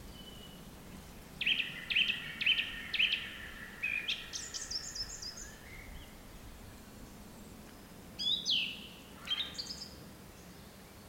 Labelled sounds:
Song Thrush (Turdus philomelos)
- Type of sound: song